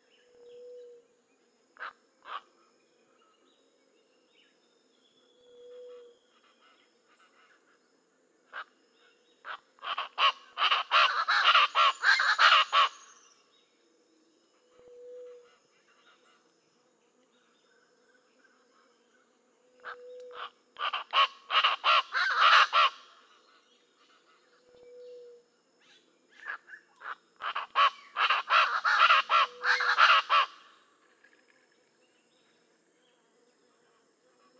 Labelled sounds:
Speckled Chachalaca (Ortalis guttata)